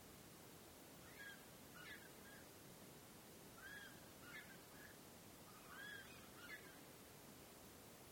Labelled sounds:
African Fish Eagle (Haliaeetus vocifer)
- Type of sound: song
- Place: Enashipai, Karagita, Nakuru County, Kenya
- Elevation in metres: 1900
- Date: 2015-10-16 17:00